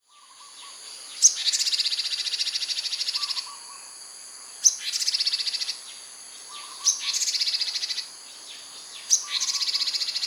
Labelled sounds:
Cinereous Tit (Parus cinereus)
- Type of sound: alarm call
- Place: Sumatra, Kabupaten Pelalawan, Riau, Indonesia
- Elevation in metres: 10
- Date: 2020-08-16 08:30
- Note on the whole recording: Descriptions: Multiple birds were vocalizing a harsh call from on top of a oil palm tree frond. There were groups of 3-4 individuals, they did not stay very long and passed by shortly. Recording Device: Zoom H4n pro Microphone: Sennheiser ME66 Modification: Low pass filter 1500hz Noise reduction Amplify to -6dB